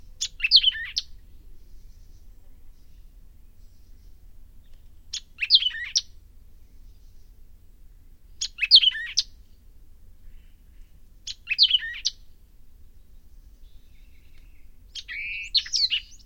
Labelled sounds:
White-eyed Vireo (Vireo griseus)
- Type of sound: song
- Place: General Bravo, Nuevo León, Mexico
- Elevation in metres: 260
- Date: 2017-07-16 09:00